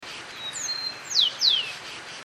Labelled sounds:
Rufous-collared Sparrow (Zonotrichia capensis)
- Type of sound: song
- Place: Araponga, Minas Gerais, Brazil
- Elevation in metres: 950
- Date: 2012-02-03 12:00